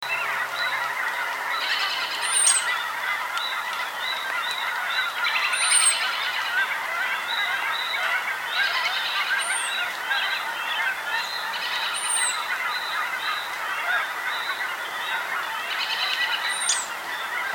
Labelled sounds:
American Robin (Turdus migratorius)
- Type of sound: call
- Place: Tualatin River NWR, Washington County, Oregon, United States
- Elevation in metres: 40
- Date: 2019-04-14 13:32